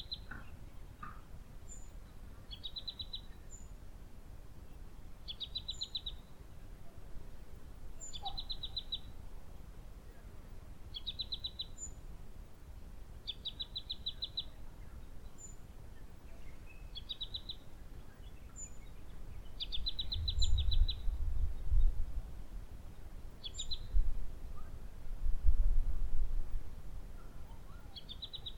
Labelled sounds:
Marico Sunbird (Cinnyris mariquensis)
- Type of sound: song